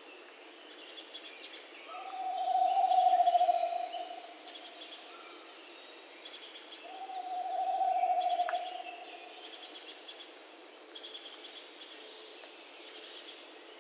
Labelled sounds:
Tawny Owl (Strix aluco)